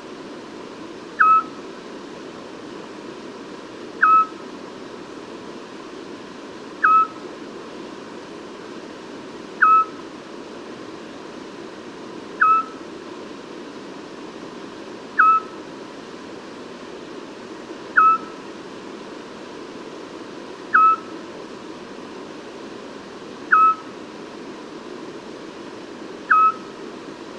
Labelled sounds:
Eurasian Scops Owl (Otus scops)
- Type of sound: song